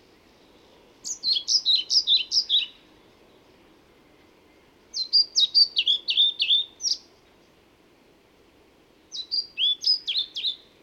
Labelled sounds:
European Pied Flycatcher (Ficedula hypoleuca)
- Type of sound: song